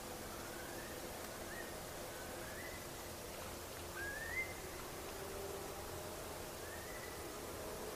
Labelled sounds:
Eurasian Curlew (Numenius arquata)
- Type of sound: nocturnal flight call
- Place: Locmariaquer, Morbihan, Bretagne, France
- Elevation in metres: 10
- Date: 2020-09-12 04:00